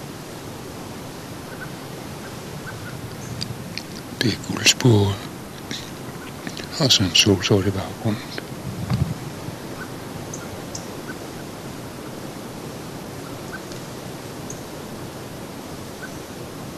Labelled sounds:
European Robin (Erithacus rubecula)
- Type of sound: call